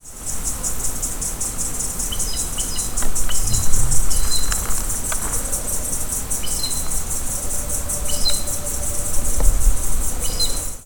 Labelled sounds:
Chestnut-eared Aracari (Pteroglossus castanotis)
- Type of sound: call
- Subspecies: australis
- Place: PP. Teyú Cuaré, Argentina
- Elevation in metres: 220
- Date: 2017-03-18 15:00